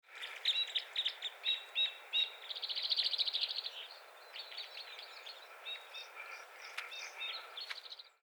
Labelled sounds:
Two-barred Crossbill (Loxia leucoptera)
- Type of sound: call, song
- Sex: male
- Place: Gmina Lipowiec Kościelny, mławski, mazowieckie, Poland
- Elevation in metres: 160
- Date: 2014-02-25 09:30